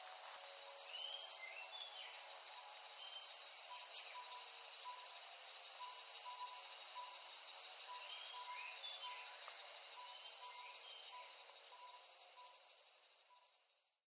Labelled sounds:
Black-throated Sunbird (Aethopyga saturata)
- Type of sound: alarm call